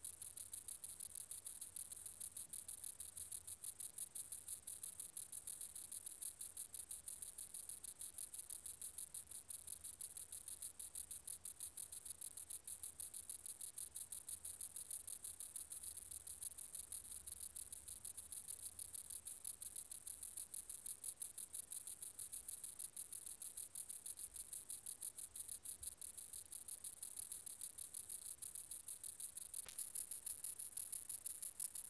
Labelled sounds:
Stripe-winged Grasshopper (Stenobothrus lineatus)
- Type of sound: courtship song